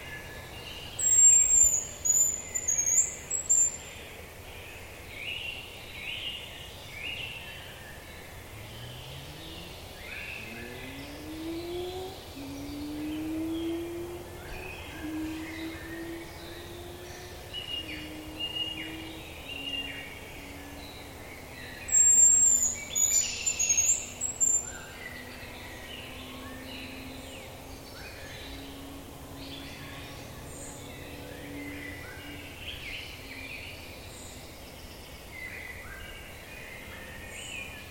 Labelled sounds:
Hazel Grouse (Tetrastes bonasia)
- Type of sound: song